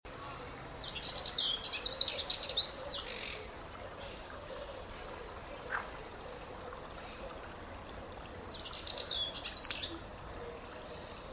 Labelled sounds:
Sardinian Warbler (Curruca melanocephala)
- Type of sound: song
- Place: Jardí Botànic de la Universitat de València, Comunidad Valenciana, Spain
- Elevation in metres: 20
- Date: 2019-06-21 18:37